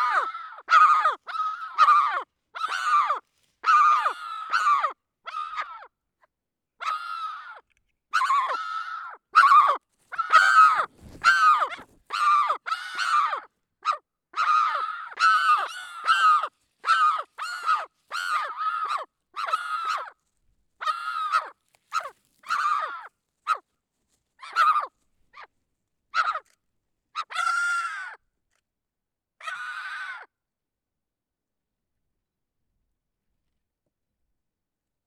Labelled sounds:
Brown Skua (Stercorarius antarcticus)